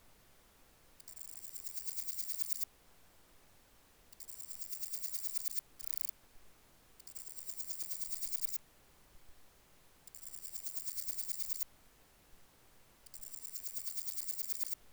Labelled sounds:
Panaitoliko Greek Bush-cricket (Parnassiana panaetolikon)
- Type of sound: calling song